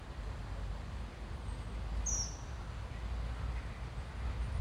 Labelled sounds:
Common Kingfisher (Alcedo atthis)
- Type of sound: call
- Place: Leeuwarden, Leeuwarden, Friesland, Netherlands
- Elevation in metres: 0
- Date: 2020-11-02 16:50